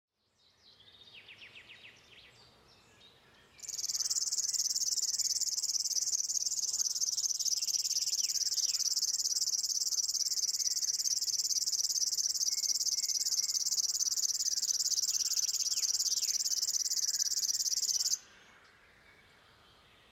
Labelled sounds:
River Warbler (Locustella fluviatilis)
- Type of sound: song
- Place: Hantsavichy District, Brest Region, Belarus
- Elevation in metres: 150
- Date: 2014-05-23 03:00